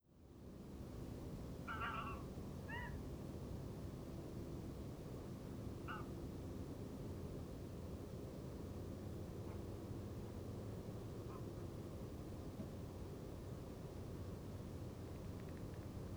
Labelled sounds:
Greylag Goose (Anser anser)
- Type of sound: flight call, nocturnal flight call
- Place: Feuguerolles-Bully (Feuguerolles bourg), Calvados, Normandie, France
- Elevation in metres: 60
- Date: 2023-06-17 01:09